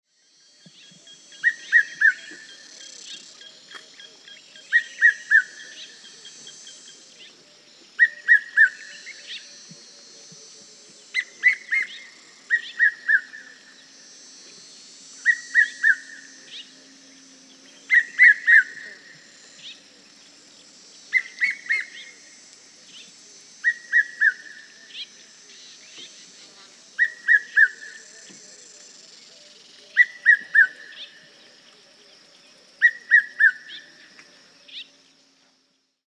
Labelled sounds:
Red-chested Cuckoo (Cuculus solitarius)
- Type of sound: song
- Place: Karatu, Manyara, Tanzania
- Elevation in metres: 1400
- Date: 1995-02-18